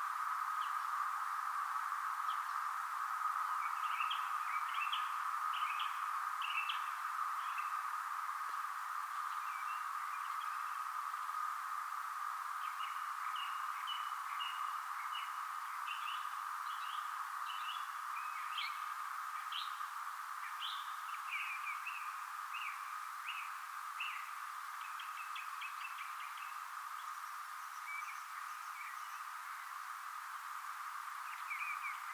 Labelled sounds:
Song Thrush (Turdus philomelos)
- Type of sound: song